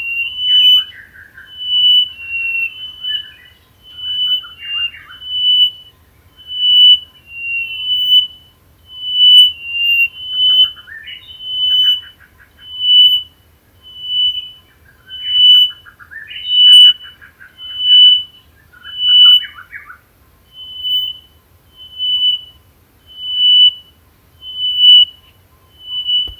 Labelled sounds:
Black-faced Rufous Warbler (Bathmocercus rufus)
- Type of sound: duet